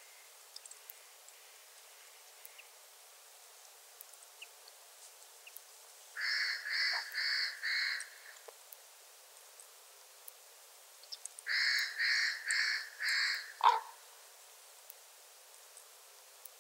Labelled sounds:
Spotted Nutcracker (Nucifraga caryocatactes)
- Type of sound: call